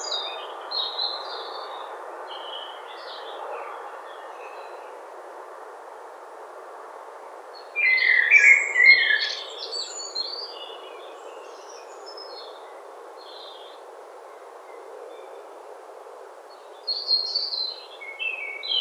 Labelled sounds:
Common Blackbird (Turdus merula)
- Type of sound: song